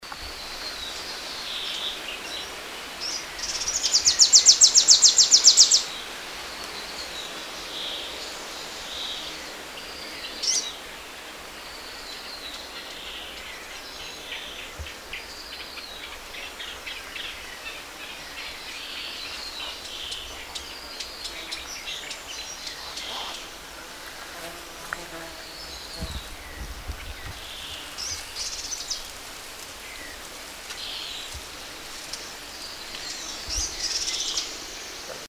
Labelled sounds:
Olive-bellied Sunbird (Cinnyris chloropygius)
- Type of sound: call
- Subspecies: chloropygius
- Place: Lac Ossa Wildlife Reserve, Cameroon
- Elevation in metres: 100
- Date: 2012-03-25